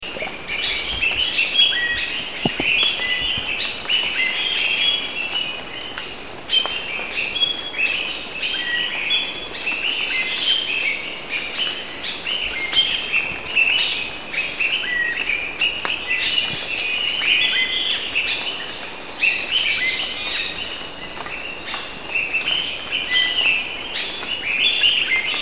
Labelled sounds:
Ashy Bulbul (Hemixos flavala)
- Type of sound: call
- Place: Namdapha National Park, Changlang District, Arunachal Pradesh, India
- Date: 1998-01-02